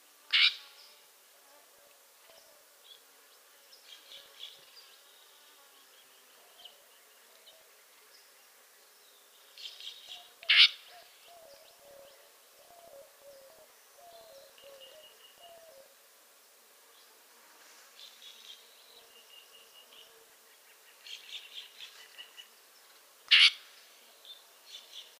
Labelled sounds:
Hooded Oriole (Icterus cucullatus)
- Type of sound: call